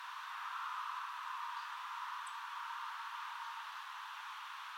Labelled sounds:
Song Thrush (Turdus philomelos)
- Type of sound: nocturnal flight call
- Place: Arrondissement de Compiègne (near Candor), Oise, Hauts-de-France, France
- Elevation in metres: 70
- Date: 2022-04-04 00:00
- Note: Nocmig : enregistreur Zoom H5, micros omnidirectionnels (stéréo), high pass filter 500 Hz Habitat : village, openfields, boisements SNR : 12 dB (ISO/ITU)